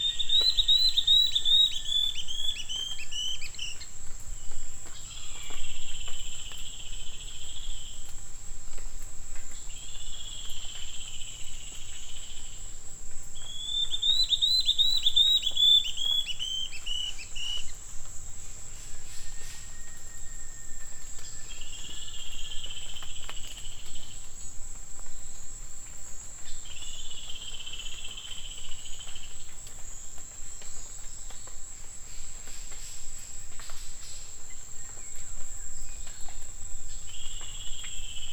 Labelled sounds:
Spotted Antbird (Hylophylax naevioides)
- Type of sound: song